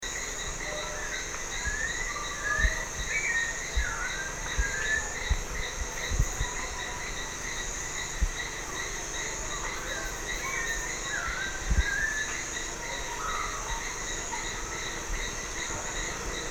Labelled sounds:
Varzea Thrush (Turdus sanchezorum)
- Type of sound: call
- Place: Carauari, State of Amazonas, Brazil
- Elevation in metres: 100
- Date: 2014-11-13 08:00